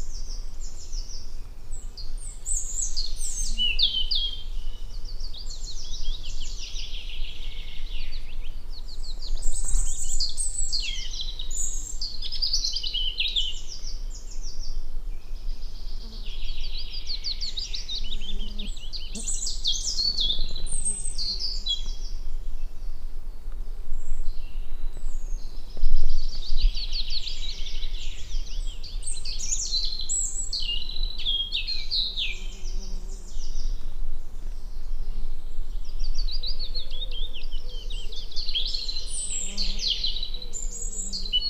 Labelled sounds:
European Robin (Erithacus rubecula)
- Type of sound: song